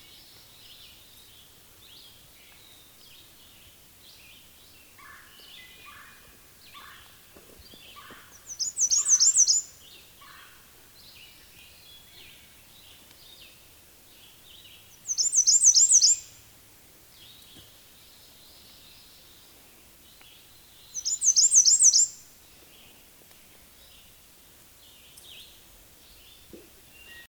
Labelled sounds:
American Redstart (Setophaga ruticilla)
- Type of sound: song